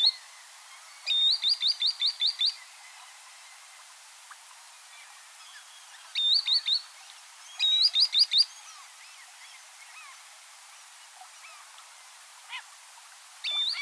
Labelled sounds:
Green Sandpiper (Tringa ochropus)
- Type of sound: call